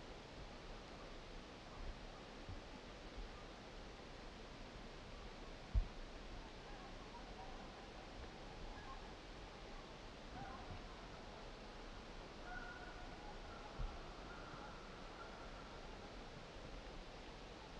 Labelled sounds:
Ural Owl (Strix uralensis)
- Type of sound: song